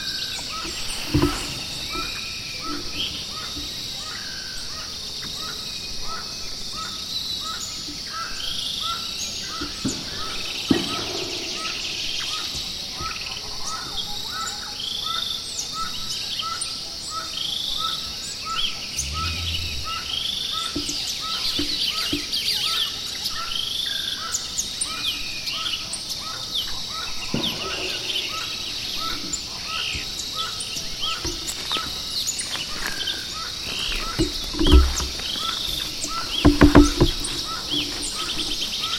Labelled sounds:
Crimson-rumped Toucanet (Aulacorhynchus haematopygus)
- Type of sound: song
- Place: Guaduas, Cundinamarca, Colombia
- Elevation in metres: 1300
- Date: 2017-02-13 06:00
- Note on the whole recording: One individual heard on forest interior of premontane forest. Recording distance was 20 meters